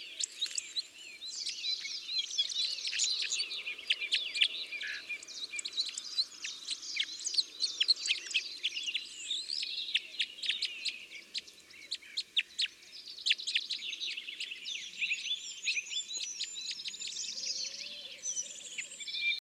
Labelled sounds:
Red Crossbill (Loxia curvirostra)